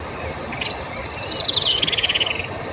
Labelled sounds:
Common Blackbird (Turdus merula)
- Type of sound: alarm call, call
- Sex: male
- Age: adult
- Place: Legnaro, Province of Padua, Veneto, Italy
- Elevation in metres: 10
- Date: 2023-02-21 17:30